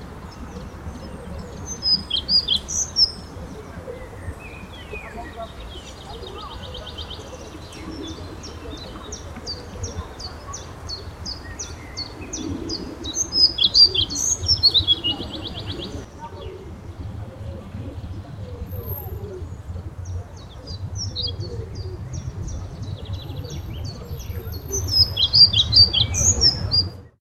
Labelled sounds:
European Pied Flycatcher (Ficedula hypoleuca)
- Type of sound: song